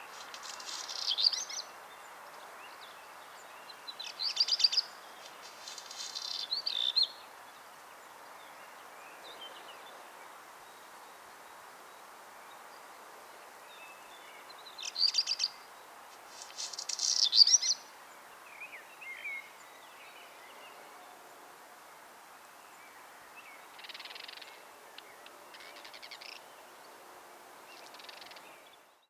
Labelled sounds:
Black Redstart (Phoenicurus ochruros)
- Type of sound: song